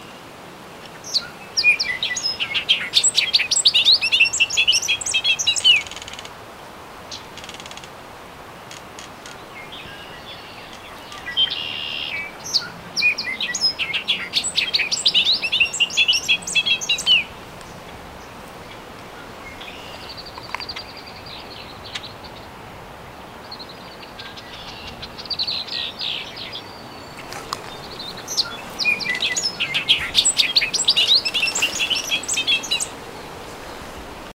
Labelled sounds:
Bobolink (Dolichonyx oryzivorus)
- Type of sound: song